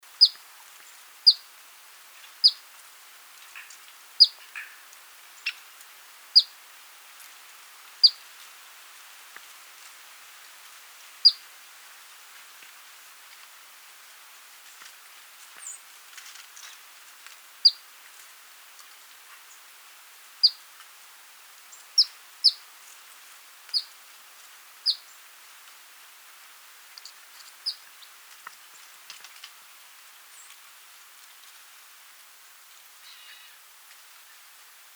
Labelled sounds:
Black Phoebe (Sayornis nigricans)
- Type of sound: call
- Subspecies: semiater
- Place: Patagonia Lake State Park, Santa Cruz County, Arizona, United States
- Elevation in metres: 1200
- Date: 2018-01-03 09:36